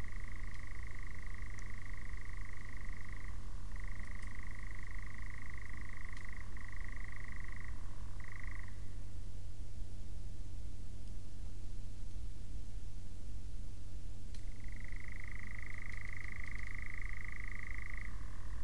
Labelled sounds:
European Nightjar (Caprimulgus europaeus)
- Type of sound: song